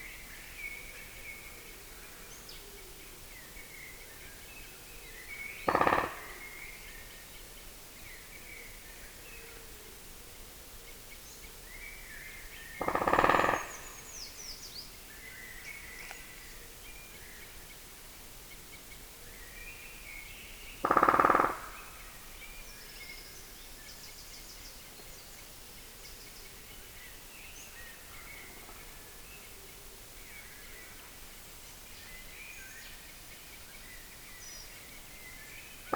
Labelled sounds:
Great Spotted Woodpecker (Dendrocopos major)
- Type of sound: drumming